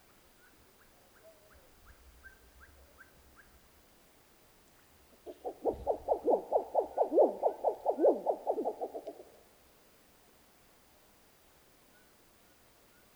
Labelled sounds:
Ferruginous Pygmy Owl (Glaucidium brasilianum)
- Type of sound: call